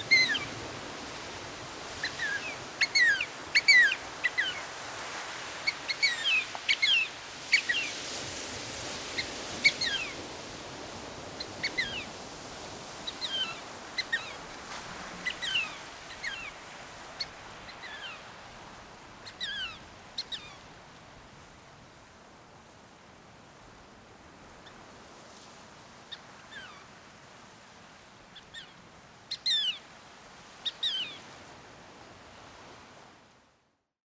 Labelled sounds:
Sooty Oystercatcher (Haematopus fuliginosus)
- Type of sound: call